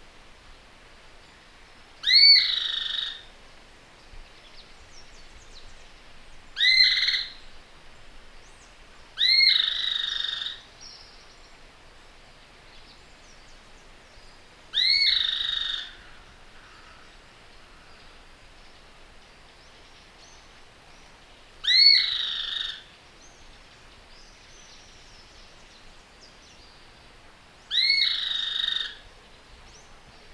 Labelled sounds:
Cliff Flycatcher (Hirundinea ferruginea)
- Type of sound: song